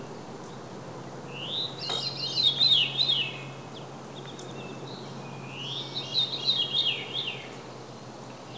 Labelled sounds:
Veery (Catharus fuscescens)
- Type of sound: song
- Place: Lebanon State Forest, Burlington County, New Jersey, United States
- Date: 1996-06-14